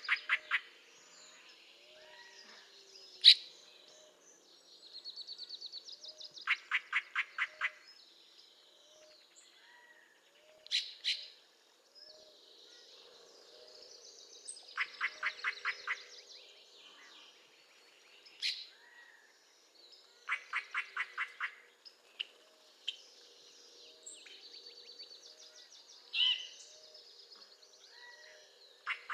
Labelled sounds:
Yellow-breasted Chat (Icteria virens)
- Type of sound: song